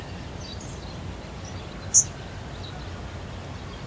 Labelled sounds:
Arctic Warbler (Phylloscopus borealis)
- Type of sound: call
- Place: Panan private resort, Philippines
- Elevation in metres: 10
- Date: 2023-03-31 06:32
- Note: Clear, calm morning with 25C. In a small village between the rice fields and the ocean